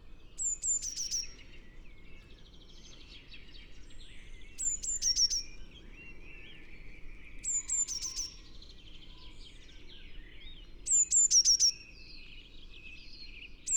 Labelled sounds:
Eurasian Blue Tit (Cyanistes caeruleus)
- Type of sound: call